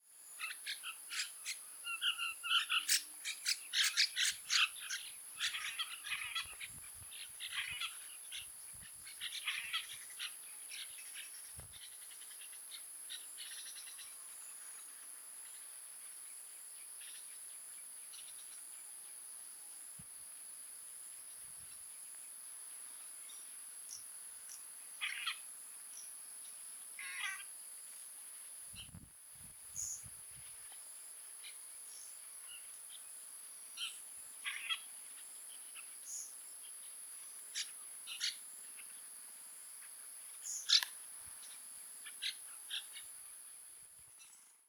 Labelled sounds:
Chestnut-tailed Starling (Sturnia malabarica)
- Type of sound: call
- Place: Nong Pen, Vientiane Prefecture, Laos
- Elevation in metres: 170
- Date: 2021-10-09 07:30
- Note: Small flock, several birds calling while perched or in flight. Probably Black Drongo after 00:24